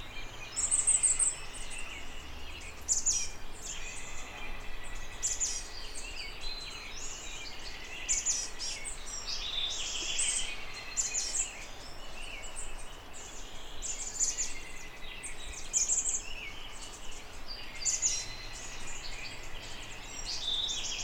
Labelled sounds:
Chestnut-backed Chickadee (Poecile rufescens)
- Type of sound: call